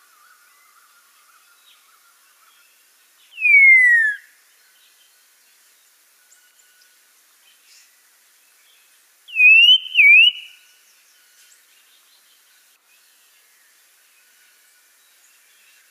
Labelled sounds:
Black-winged Saltator (Saltator atripennis)
- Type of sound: song